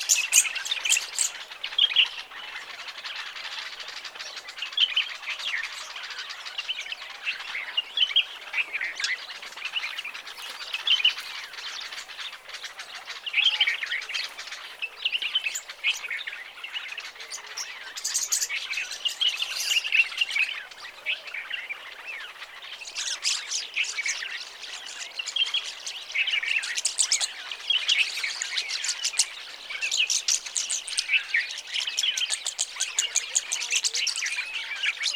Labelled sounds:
Rosy Starling (Pastor roseus)
- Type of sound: song